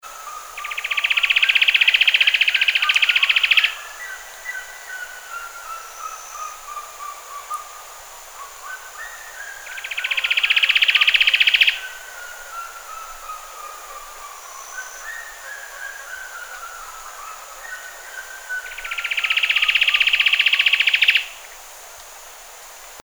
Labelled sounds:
Rusty-backed Antwren (Formicivora rufa)
- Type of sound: canto
- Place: Área 10 - Consultoria Terracal, Guadalupe-PI, Piauí, Brazil
- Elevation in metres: 210
- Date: 2015-03-25 07:45
- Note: habitat:Cerrado/Caatinga; recorder:Sony PCM-M10; microphone:Sennheiser ME-066; volume setting:6.; weather:Ensolarado